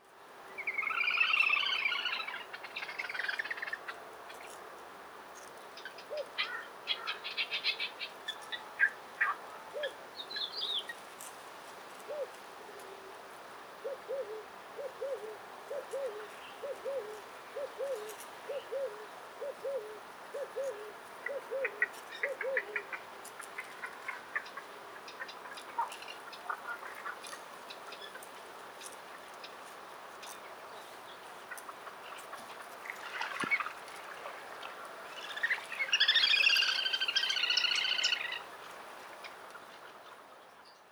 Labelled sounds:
Little Grebe (Tachybaptus ruficollis)
- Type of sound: song
- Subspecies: capensis
- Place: Technopôle, Dakar, Senegal
- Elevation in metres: 0
- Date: 2019-12-31 08:30